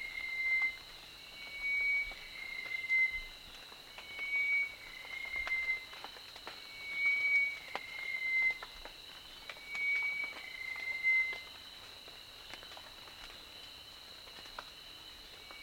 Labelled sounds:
Chestnut-breasted Wren (Cyphorhinus thoracicus)
- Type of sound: Dueto